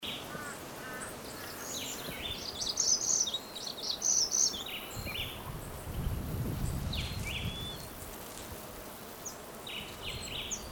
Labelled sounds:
Northern Parula (Setophaga americana)
- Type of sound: call, song
- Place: Laguna Cartagena, Puerto Rico
- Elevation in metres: 10
- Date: 2009-03-31 09:30
- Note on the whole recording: Subsong and 'tsip' calls from bird in deciduous woodland near marsh, about 5m up